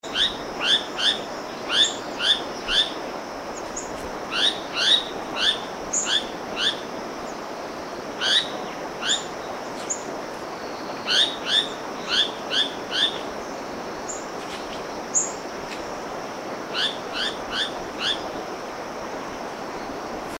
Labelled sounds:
Striated Laughingthrush (Grammatoptila striata)
- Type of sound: call
- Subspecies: sikkimensis
- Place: Wangdue Valley, Bhutan
- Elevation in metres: 1800
- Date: 2012-11-08 10:30
- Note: Several birds moving through understory